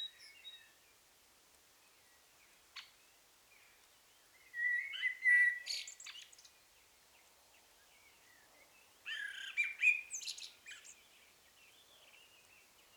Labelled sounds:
Common Blackbird (Turdus merula)
- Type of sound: song